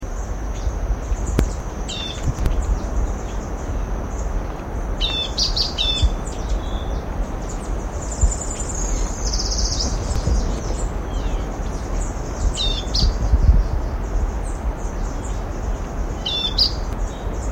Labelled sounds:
Orange-bellied Euphonia (Euphonia xanthogaster)
- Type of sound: call
- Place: Mindo area, Ecuador
- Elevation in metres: 1800
- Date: 1999-10-03 09:30
- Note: also Three-striped Warbler og Lineated Foliage-gleaner